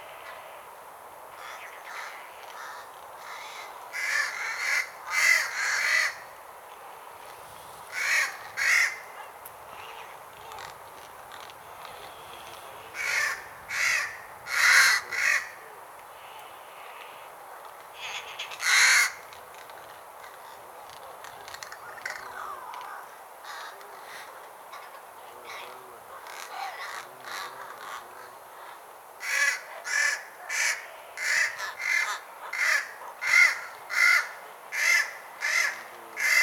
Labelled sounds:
Hispaniolan Palm Crow (Corvus palmarum)
- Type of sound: call